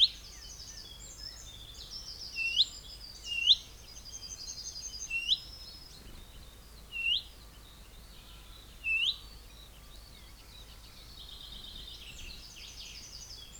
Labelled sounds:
Willow Warbler (Phylloscopus trochilus)
- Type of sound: call